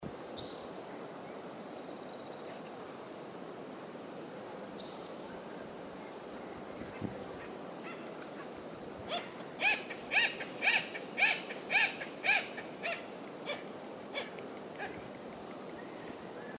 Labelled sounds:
Acorn Woodpecker (Melanerpes formicivorus)
- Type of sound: call, song
- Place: Pinnacles National Park, San Benito County, California, United States
- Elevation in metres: 480
- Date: 2019-05-21 09:00